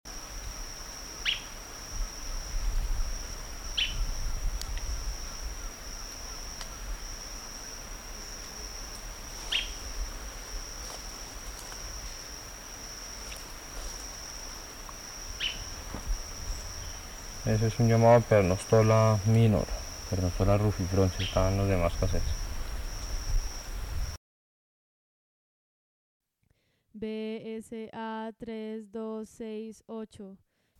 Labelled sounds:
Black-headed Antbird (Percnostola rufifrons)
- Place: PNN Chiribiquete, cuñaré, Colombia
- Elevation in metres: 350
- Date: 2000-01-11